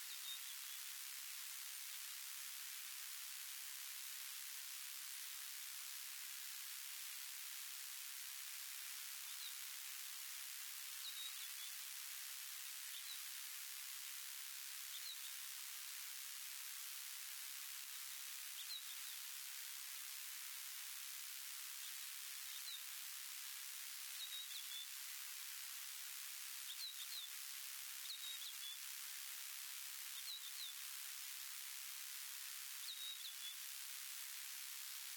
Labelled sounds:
Pine Grosbeak (Pinicola enucleator)
- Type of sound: call